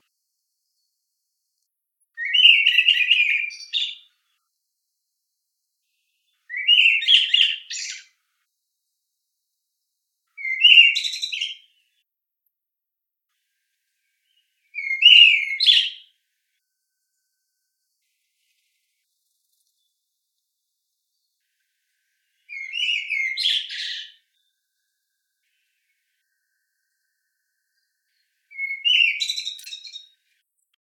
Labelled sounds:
Karoo Thrush (Turdus smithi)
- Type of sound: song
- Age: adult
- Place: City of Matlosana (near Klerksdorp), Southern DC, North West, South Africa
- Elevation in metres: 1300
- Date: 2020-10-09 04:00
- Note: Calling very early in dark at home